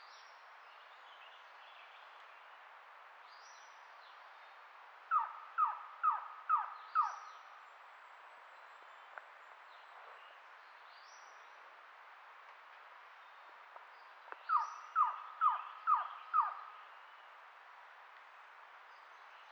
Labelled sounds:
Mountain Trogon (Trogon mexicanus)
- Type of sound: song